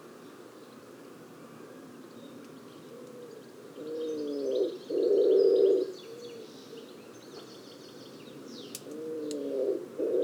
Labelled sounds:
Common Wood Pigeon (Columba palumbus)
- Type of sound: call